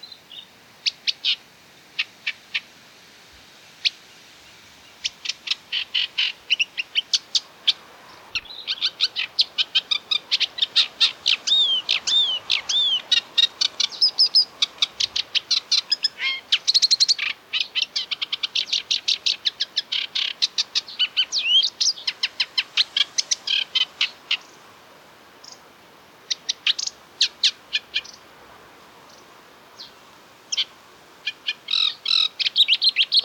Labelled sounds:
African Reed Warbler (Acrocephalus baeticatus)